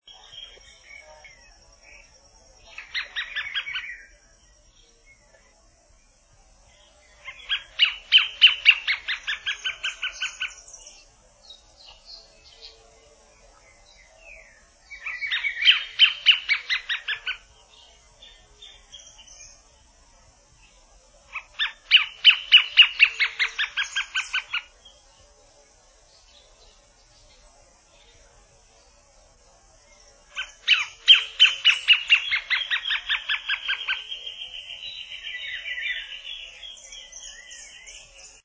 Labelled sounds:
Greater Thornbird (Phacellodomus ruber)
- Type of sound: call
- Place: Parque Nacional Predelta, Diamante Department, Entre Rios, Argentina
- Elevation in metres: 20
- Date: 2005-11-12 10:00